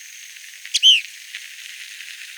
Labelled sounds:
Cassin's Kingbird (Tyrannus vociferans)
- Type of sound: call
- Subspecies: vociferans
- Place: Tláhuac (near Ciudad de México), Ciudad de México, Mexico
- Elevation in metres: 2200
- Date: 2020-07-14 07:30